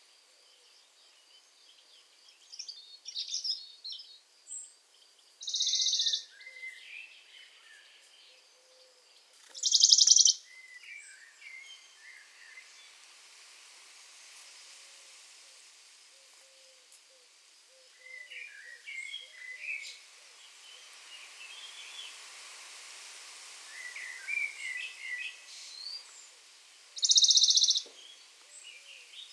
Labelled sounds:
Western Bonelli's Warbler (Phylloscopus bonelli)
- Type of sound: song